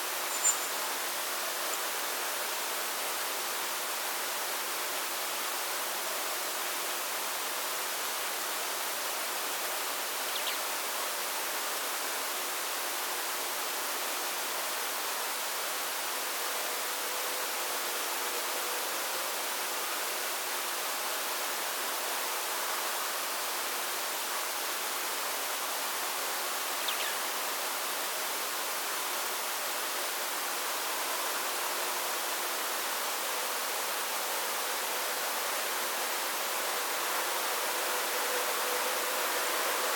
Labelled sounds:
Eurasian Skylark (Alauda arvensis)
- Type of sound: nocturnal flight call